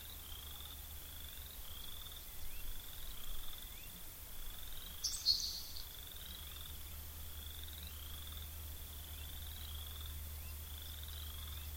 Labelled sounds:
Nelson's Sparrow (Ammospiza nelsoni)
- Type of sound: song